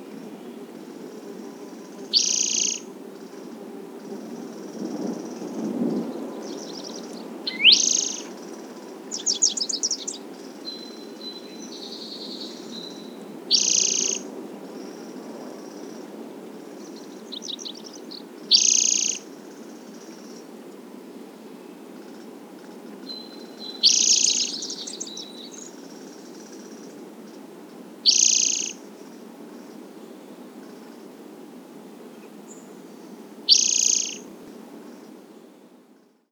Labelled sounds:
Spotted Towhee (Pipilo maculatus)
- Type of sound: song